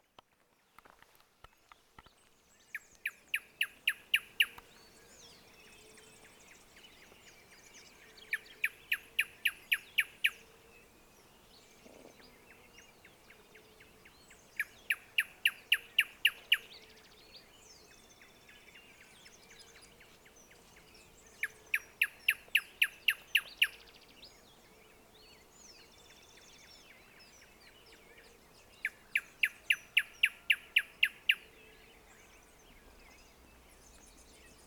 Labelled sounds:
Elegant Crescentchest (Melanopareia elegans)
- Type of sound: song
- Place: San Pablo Province, Cajamarca, Peru
- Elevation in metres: 2000
- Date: 2019-05-04 08:30